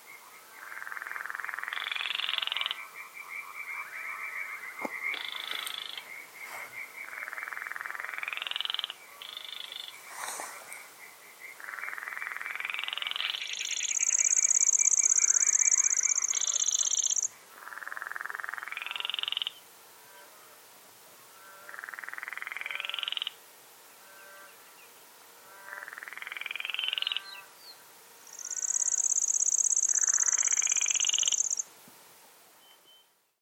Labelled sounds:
Baillon's Crake (Zapornia pusilla)
- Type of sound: song